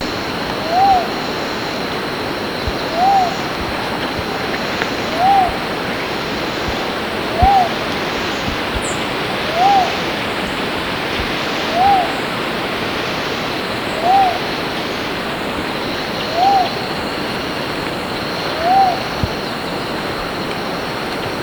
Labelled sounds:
Sultan's Cuckoo-Dove (Macropygia doreya)
- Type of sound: song
- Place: Lore Lindu (Anaso Trail: mid levels), Sulawesi, Indonesia
- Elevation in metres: 2100
- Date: 1997-08-09